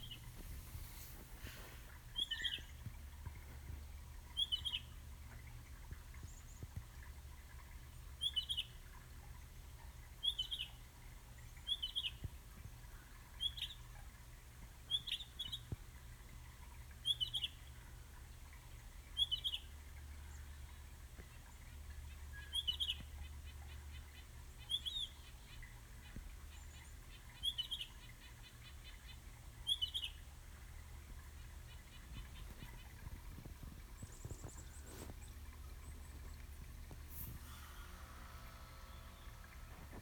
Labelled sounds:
Pine Grosbeak (Pinicola enucleator)
- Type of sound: song
- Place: Lakeport Township (near Laporte), Hubbard County, Minnesota, United States
- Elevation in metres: 400
- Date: 2017-11-26 15:30